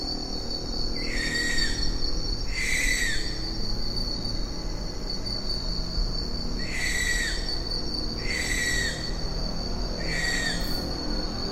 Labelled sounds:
Eastern Barn Owl (Tyto javanica)
- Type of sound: call
- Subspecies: sumbaensis
- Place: Km 70, Lewa-Waikabubak Hwy, Sumba, Indonesia
- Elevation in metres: 500
- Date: 2014-07-26 18:44
- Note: Calling near nesting hole